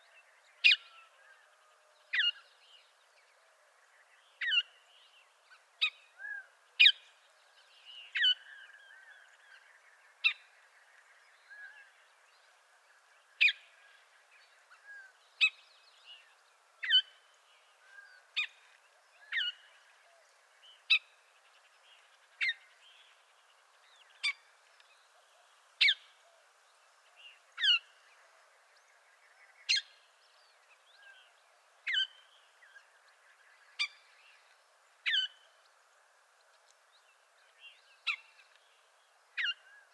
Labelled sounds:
Bullock's Oriole (Icterus bullockii)
- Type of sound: dawn calling